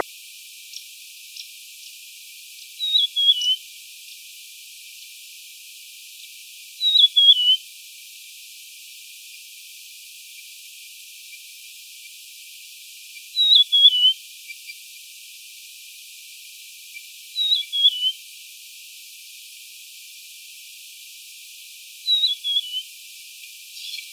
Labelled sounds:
Rufous-naped Lark (Mirafra africana)
- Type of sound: song
- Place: City of Matlosana, Southern DC, North West, South Africa
- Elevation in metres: 1400
- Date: 2020-08-10 09:00